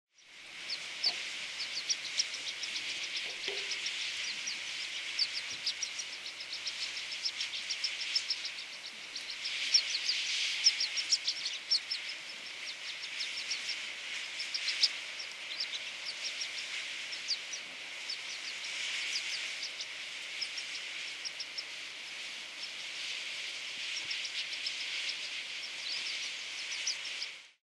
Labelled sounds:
Ankober Serin (Crithagra ankoberensis)